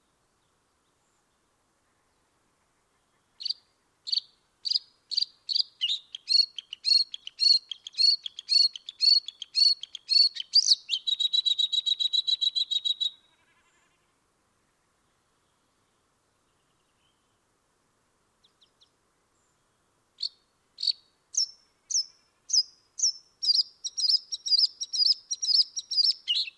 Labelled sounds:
Bluethroat (Luscinia svecica)
- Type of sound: song